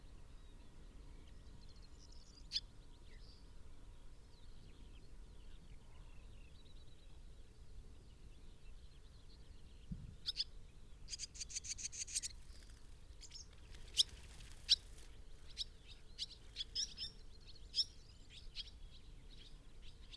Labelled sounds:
Barn Swallow (Hirundo rustica)
- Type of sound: alarm call, call, flight call
- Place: Ryedale District (near West Lutton), North Yorkshire, England, United Kingdom
- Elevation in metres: 100
- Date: 2016-07-10 07:07
- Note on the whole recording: Swallow calls ... not filtered ... parabolic ... background noise ... family group on fence